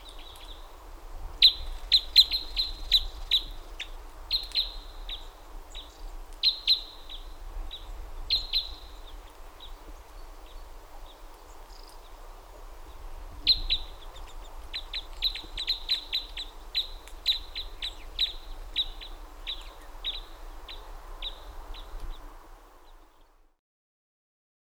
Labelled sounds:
Red Crossbill (Loxia curvirostra)